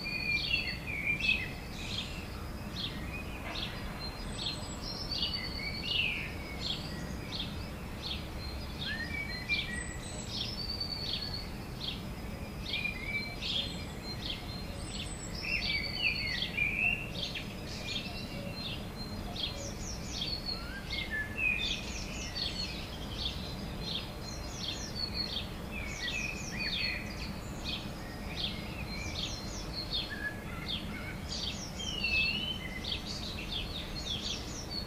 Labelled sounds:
Common Blackbird (Turdus merula)
- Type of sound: song